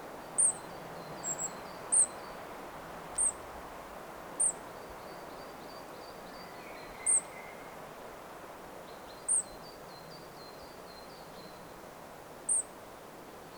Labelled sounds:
Common Firecrest (Regulus ignicapilla)
- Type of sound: begging call